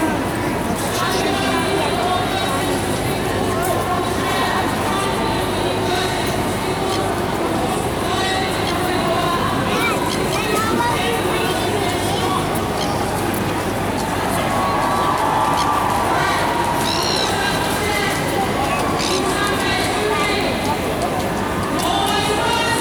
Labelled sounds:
Silver Gull (Chroicocephalus novaehollandiae)
- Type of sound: call